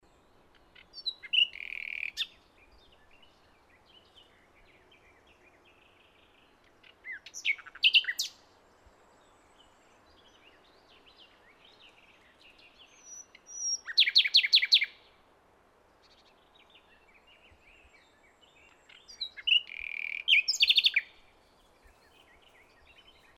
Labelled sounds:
Common Nightingale (Luscinia megarhynchos)
- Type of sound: song
- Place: Esparreguera, Catalonia, Spain
- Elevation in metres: 190
- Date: 2009-05-30 08:00